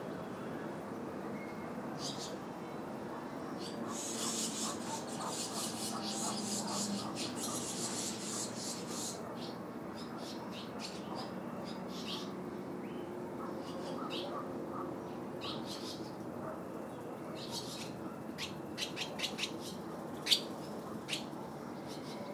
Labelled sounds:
Barn Swallow (Hirundo rustica)
- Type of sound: nestlings in nest
- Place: Santa María Ahuacatitlán, Cuernavaca, Morelos 1800 begging call, call, begging calls from, Mexico
- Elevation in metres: 3
- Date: 2015-08-22 20:03